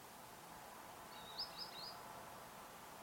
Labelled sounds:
Green Sandpiper (Tringa ochropus)
- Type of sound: flight call, nocturnal flight call
- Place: Bidasoaldea (near Hondarribia), Gipuzkoa, Euskadi, Spain
- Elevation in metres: 10
- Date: 2021-04-17 23:30